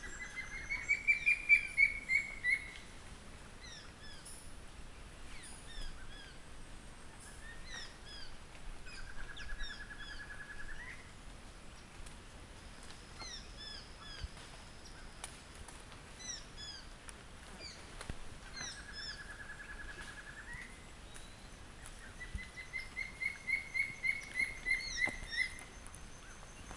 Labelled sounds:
Cocoa Woodcreeper (Xiphorhynchus susurrans)
- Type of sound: song
- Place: Pipeline Road, Soberania National Park, Panama
- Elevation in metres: 70
- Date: 2017-04-07 09:22
- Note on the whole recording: I followed the woodcreeper around to stay close, thereby generating some noise from my stepping on dry leaves. Howler monkeys started grunting at 1:30